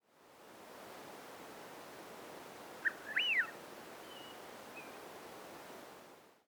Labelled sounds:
Eurasian Wigeon (Mareca penelope)
- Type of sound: call
- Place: Sääre, Saaremaa Parish, Saare maakond, Estonia
- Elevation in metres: 0
- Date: 2023-10-24 08:30